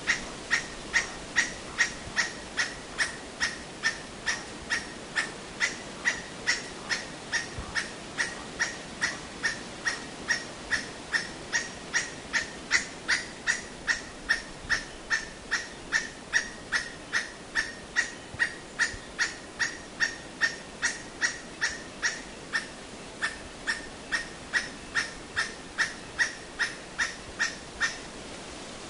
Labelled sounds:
Emerald Toucanet (Aulacorhynchus prasinus)
- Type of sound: begging call